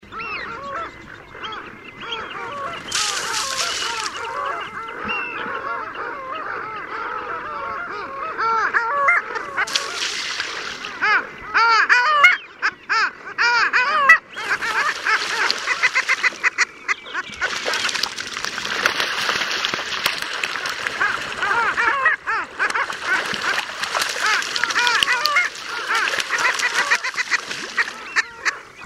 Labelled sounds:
Long-tailed Duck (Clangula hyemalis)
- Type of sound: song
- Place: Skútustaðir, Mývatn, Iceland
- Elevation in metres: 280
- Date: 2009-05-24 17:00
- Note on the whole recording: Drake long-tailed ducks defending their territories (and females) while chasing each other away on small ponds, with their characteristic song